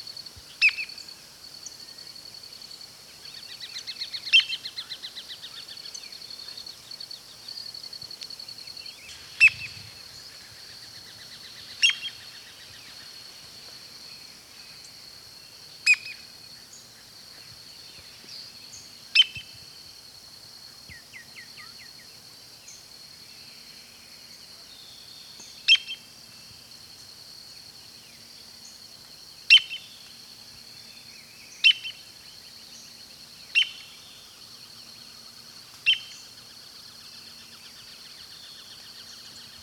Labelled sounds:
Masked Water Tyrant (Fluvicola nengeta)